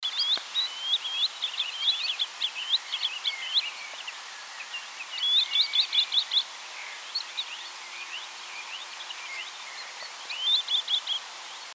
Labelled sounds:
Green Sandpiper (Tringa ochropus)
- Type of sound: flight call
- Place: Dwingelderveld, Drenthe, Netherlands
- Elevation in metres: 5
- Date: 2009-04-03